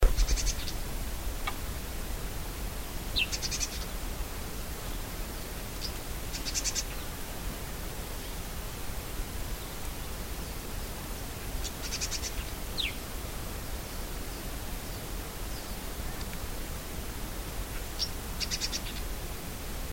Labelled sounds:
Karoo Scrub Robin (Cercotrichas coryphoeus)
- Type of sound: alarm call
- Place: Graaff-Reinet, Western District, Eastern Cape, South Africa
- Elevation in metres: 850
- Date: 2017-04-06 09:00